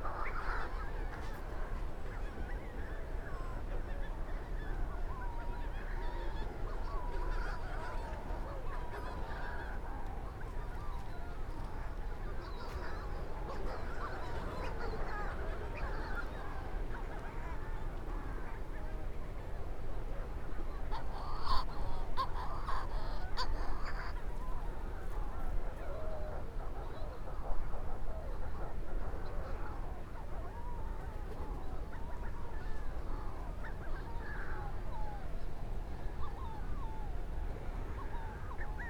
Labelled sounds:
Manx Shearwater (Puffinus puffinus)